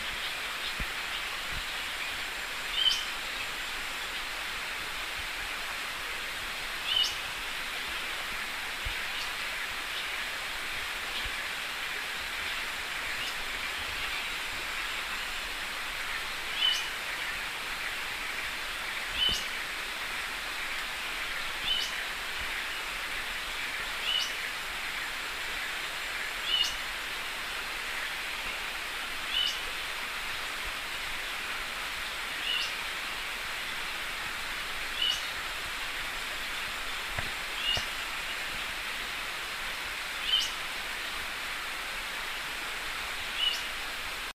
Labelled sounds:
Olive Bulbul (Iole viridescens)
- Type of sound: call